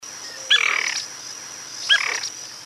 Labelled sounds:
Green-barred Woodpecker (Colaptes melanochloros)
- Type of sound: call
- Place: Barreira do Campo, Rio Araguaia, Santana do Araguaia, Pará, Brazil
- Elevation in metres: 160
- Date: 2004-04-28 6:56
- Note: DCB 470-13l